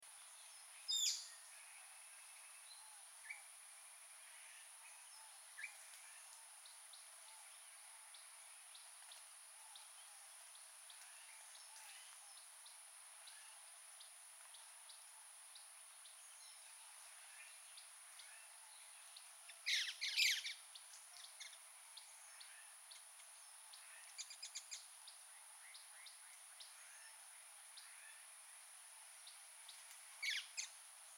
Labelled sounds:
Social Flycatcher (Myiozetetes similis)
- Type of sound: call
- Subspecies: hesperis
- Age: adult
- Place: Rancho Tierra Colorada, Mexico
- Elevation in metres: 800
- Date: 2021-09-21 08:30